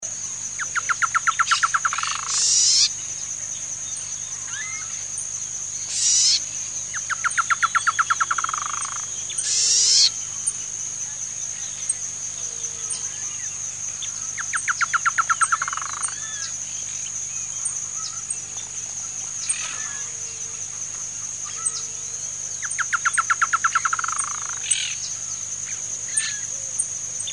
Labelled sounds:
Chotoy Spinetail (Schoeniophylax phryganophilus)
- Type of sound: song
- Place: Isla del vizcaíno, Soriano., Uruguay
- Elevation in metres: 0
- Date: 2005-01-14